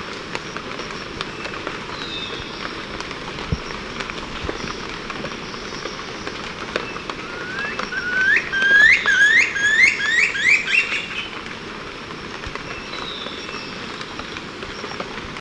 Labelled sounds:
Northern Barred Woodcreeper (Dendrocolaptes sanctithomae)
- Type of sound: song